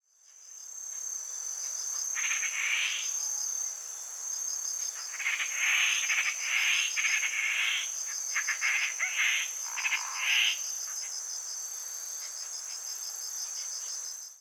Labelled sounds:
Fluffy-backed Tit-Babbler (Macronus ptilosus)
- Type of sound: call
- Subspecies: ptilosus
- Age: adult
- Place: Panti Bird Sanctuary, Johor, Malaysia
- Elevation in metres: 10
- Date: 2022-08-07 08:00